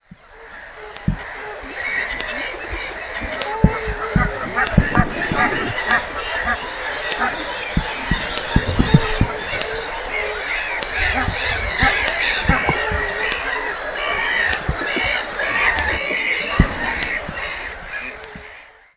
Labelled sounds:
Barnacle Goose (Branta leucopsis)
- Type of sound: call
- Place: Minsmere RSPB, Suffolk, United Kingdom
- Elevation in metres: 0
- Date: 2017-05-18 08:30